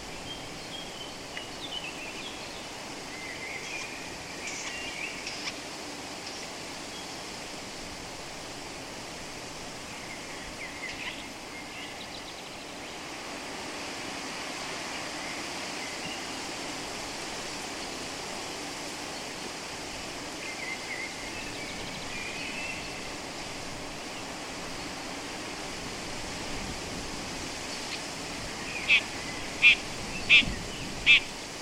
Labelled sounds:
Red-backed Shrike (Lanius collurio)